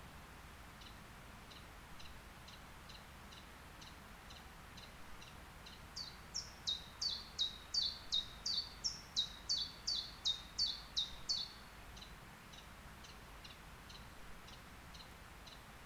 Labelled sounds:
Common Chiffchaff (Phylloscopus collybita)